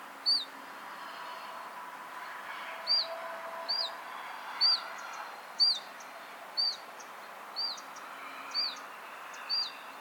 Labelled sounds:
Common Chiffchaff (Phylloscopus collybita)
- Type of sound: call
- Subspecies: tristis
- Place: Antwerpen, Antwerpen, Vlaanderen, Belgium
- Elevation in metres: 10
- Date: 2020-12-25 09:00